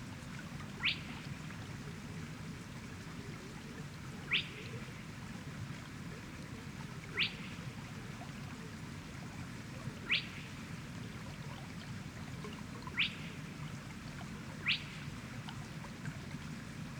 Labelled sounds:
Spotted Crake (Porzana porzana)
- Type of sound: song